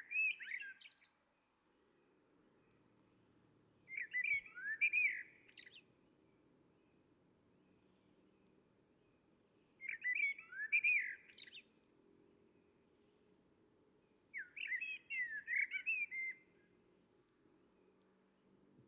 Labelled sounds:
Common Blackbird (Turdus merula)
- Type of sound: song